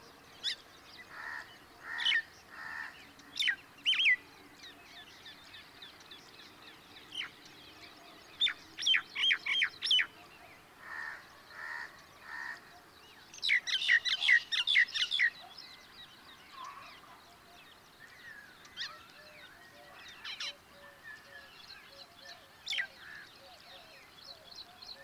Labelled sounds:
Common Myna (Acridotheres tristis)